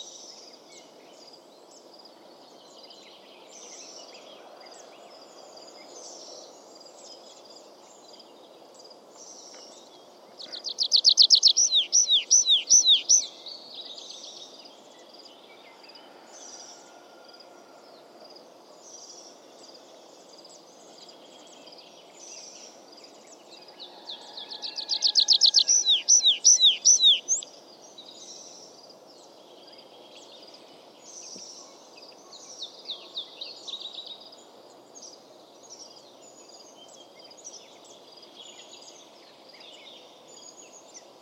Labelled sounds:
Tree Pipit (Anthus trivialis)
- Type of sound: song